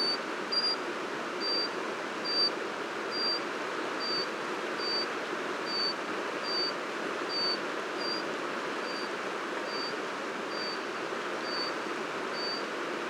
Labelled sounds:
Plumbeous Water Redstart (Phoenicurus fuliginosus)
- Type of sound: call